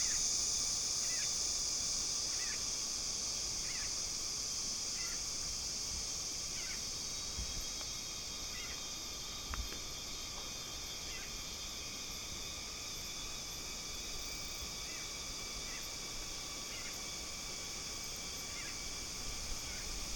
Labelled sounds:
Barred Cuckooshrike (Coracina lineata)